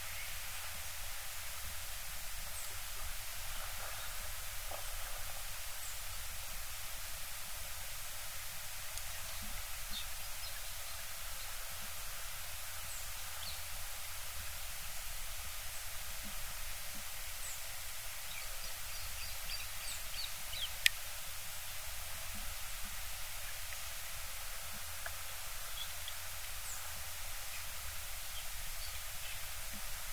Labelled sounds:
Biscutate Swift (Streptoprocne biscutata)
- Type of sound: flight call